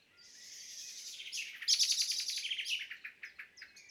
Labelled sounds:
Common Blackbird (Turdus merula)
- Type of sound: song
- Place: Arrondissement de Saint-Girons (near Soueix-Rogalle), Ariège, Occitanie, France
- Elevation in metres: 750
- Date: 2023-04-30 14:00
- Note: Hello again, I need some help trying to identify this bird. I've heard it a hundred times but I still have trouble with the id. Thanks!